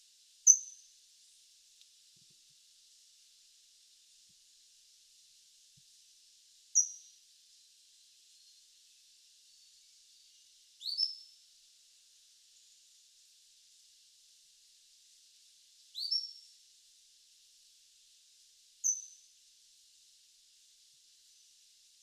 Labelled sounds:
Cordilleran Flycatcher (Empidonax occidentalis)
- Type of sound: call
- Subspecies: occidentalis
- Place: Concordia Municipality, Sinaloa, Mexico
- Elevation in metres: 2000
- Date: 2020-07-10 07:30